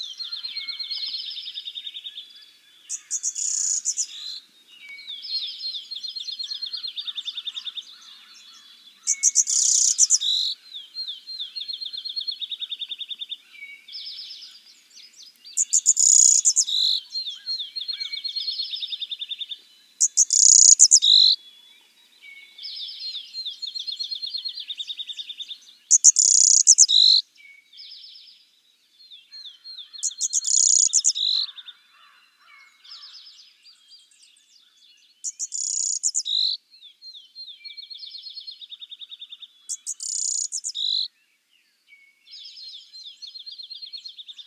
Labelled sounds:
Blue-winged Warbler (Vermivora cyanoptera)
- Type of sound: song